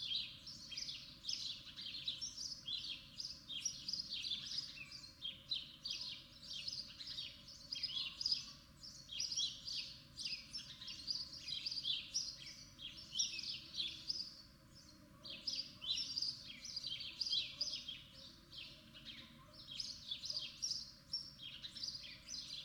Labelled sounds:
House Sparrow (Passer domesticus)